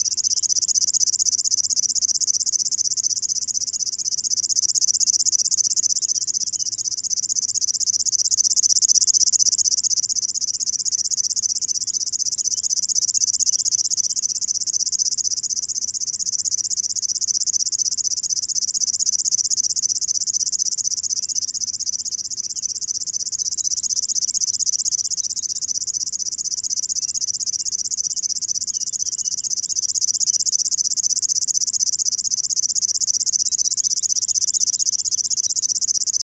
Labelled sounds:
River Warbler (Locustella fluviatilis)
- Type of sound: song